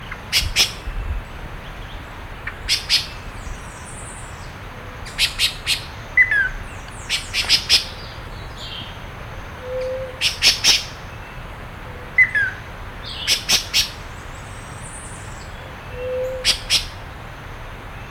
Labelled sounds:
Pale-breasted Thrush (Turdus leucomelas)
- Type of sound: call
- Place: Cariaprima Guataparo hill, Carabobo, Venezuela
- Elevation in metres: 1000
- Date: 1995-06-11 07:15
- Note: ID certainty 100%. (Archiv. tape 19 side A track 3 seq. A)